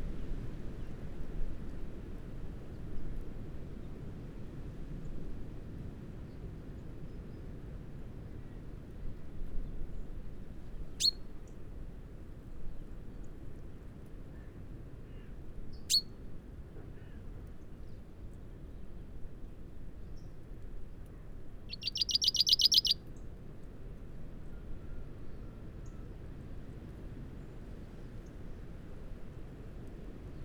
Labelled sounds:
Common Chaffinch (Fringilla coelebs)